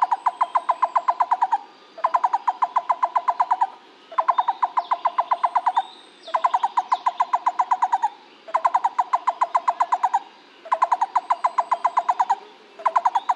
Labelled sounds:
Chinese Barbet (Psilopogon faber)
- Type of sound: song